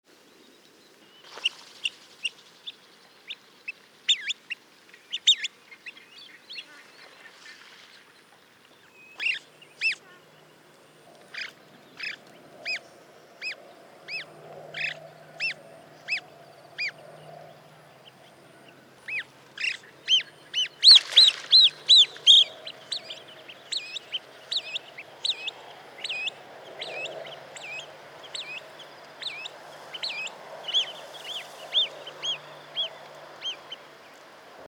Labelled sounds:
Green Pygmy Goose (Nettapus pulchellus)
- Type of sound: call
- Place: Lake Mitchell, Mount Molloy, Atherton Tableland Qld, Australia
- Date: 2011-12-24 14:33